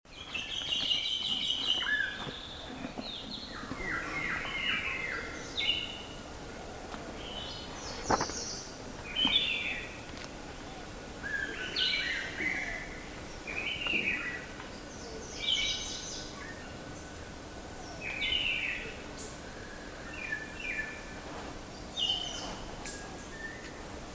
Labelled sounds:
Subtropical Cacique (Cacicus uropygialis)
- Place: PNN Cueva de los Guácharos, Colombia
- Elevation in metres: 1810
- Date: 2000-01-11